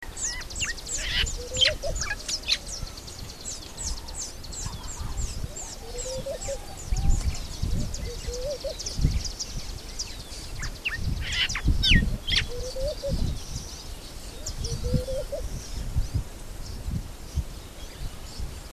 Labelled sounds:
Laughing Dove (Spilopelia senegalensis)
- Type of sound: song
- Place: American Campsite, Langano, Ethiopia
- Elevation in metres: 1666
- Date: 2010-05-02